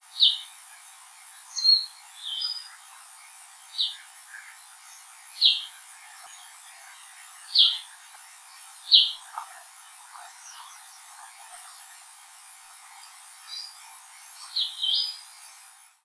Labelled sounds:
Akiapolaau (Hemignathus wilsoni)
- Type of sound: Call
- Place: Pu'u O'o trail, E slope Mauna Kea, Hawai'i (Big Is), HA, United States
- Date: 2011-11-04 16:16
- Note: Includes both juvenile begging call (sharp single note) and adult male call (slurred three-syllable call). Recorded on digital camera, Nikon AW100